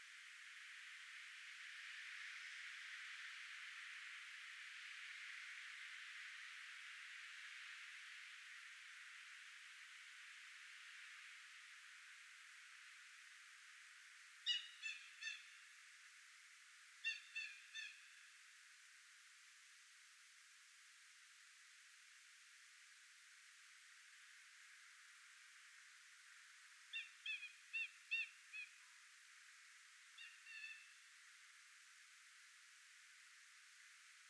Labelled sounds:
Eurasian Coot (Fulica atra)